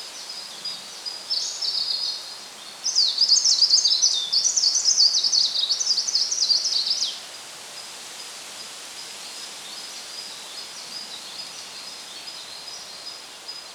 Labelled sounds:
Two-barred Warbler (Phylloscopus plumbeitarsus)
- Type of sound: song